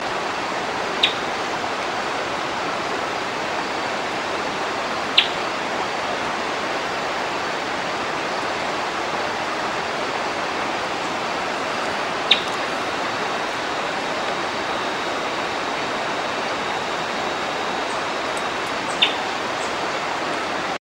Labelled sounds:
Mountain Honeyeater (Microptilotis orientalis)
- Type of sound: call
- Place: Dablin Creek, Tabubil, Western Province, Papua New Guinea
- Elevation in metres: 840
- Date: 2008-08-24 06:40